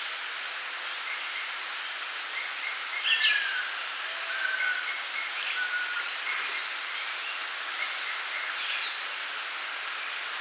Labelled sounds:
Venezuelan Flycatcher (Myiarchus venezuelensis)
- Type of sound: call